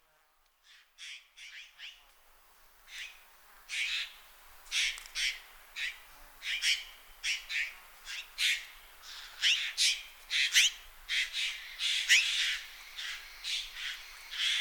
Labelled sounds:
Mexican Jay (Aphelocoma wollweberi)
- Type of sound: call
- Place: Cave Creek, Chiricahua Mountains, Cochise County, Arizona, United States
- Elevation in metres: 1550
- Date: 2007-06-26 18:14